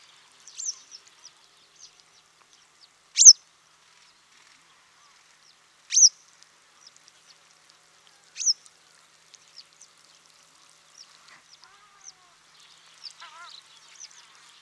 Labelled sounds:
Western Yellow Wagtail (Motacilla flava)
- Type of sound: flight call
- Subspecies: leucocephala
- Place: Durgun, Khovd, Mongolia
- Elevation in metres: 1200
- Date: 2022-09-03 09:00